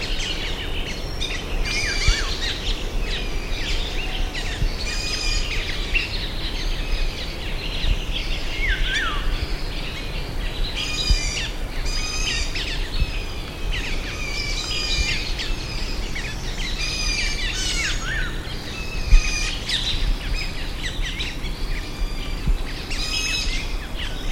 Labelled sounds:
Black Bulbul (Hypsipetes leucocephalus)
- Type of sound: call